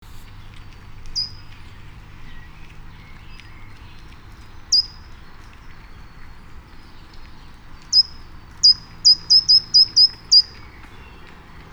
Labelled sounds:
Short-toed Treecreeper (Certhia brachydactyla)
- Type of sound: call, song
- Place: Paris, Paris, Île-de-France, France
- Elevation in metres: 80
- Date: 2011-04-10 08:00